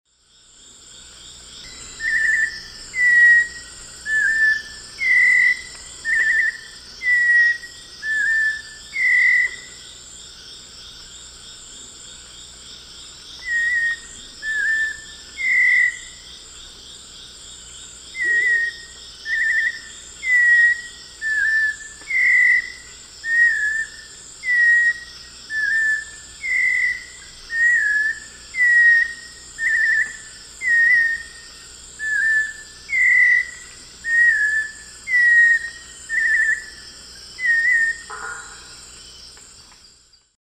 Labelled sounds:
White-necked Thrush (Turdus albicollis)
- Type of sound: song
- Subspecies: spodiolaemus
- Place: Sucumbíos: 'Sacha Lodge', n bank Río Napo, Ecuador
- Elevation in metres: 220